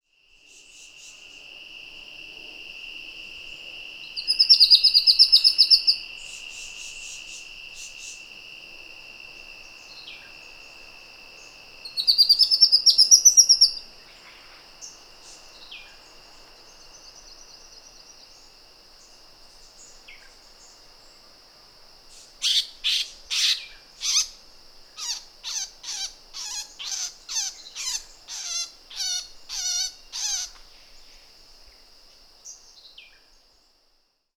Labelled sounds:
Rufous Scrubbird (Atrichornis rufescens)
- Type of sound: song
- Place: Lamington National Park (near O'reilly), Queensland, Australia
- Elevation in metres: 900
- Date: 2012-12-20 08:30